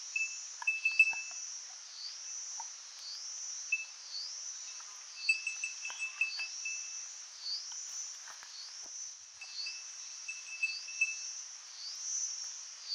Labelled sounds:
Black-tailed Crake (Zapornia bicolor)
- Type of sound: song